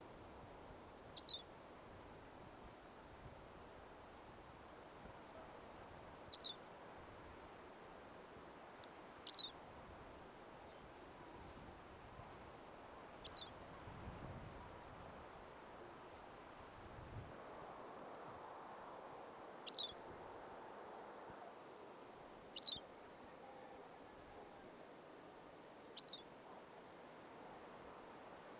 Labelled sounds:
Tawny Pipit (Anthus campestris)
- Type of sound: call
- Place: Santander (near Santa Cruz de Bezana), Cantabria, Cantabria, Spain
- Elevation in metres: 10
- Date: 2013-08-20 15:00
- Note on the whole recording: ME66